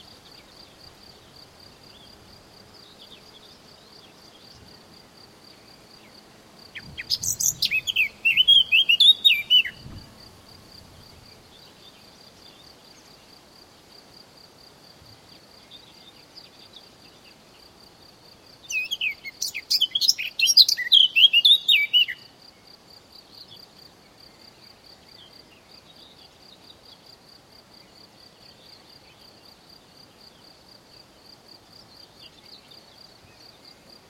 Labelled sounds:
Eurasian Blackcap (Sylvia atricapilla)
- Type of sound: song